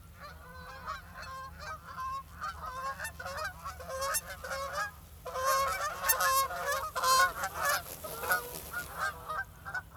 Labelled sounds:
Canada Goose (Branta canadensis)
- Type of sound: flight call
- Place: Stoke Dry, Rutland, England, United Kingdom
- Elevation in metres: 80
- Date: 2023-12-08 10:30
- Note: Calls (and some wingbeats) from flock leaving reservoir